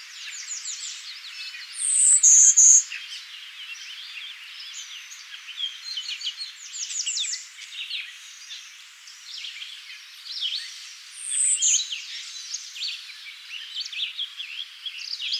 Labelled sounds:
Golden-winged Warbler (Vermivora chrysoptera)